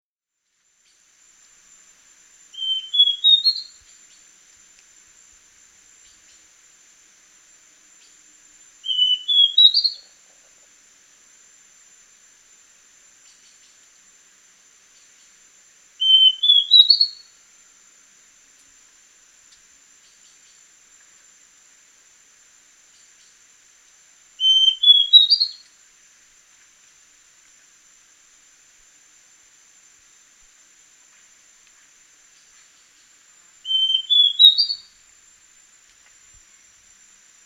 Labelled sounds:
Northern Chestnut-tailed Antbird (Sciaphylax castanea)
- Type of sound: song
- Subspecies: centunculorum
- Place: Allpahuayo - Mishana Reserve, Loreto, Peru
- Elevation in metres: 120
- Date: 2010-07-20 8:00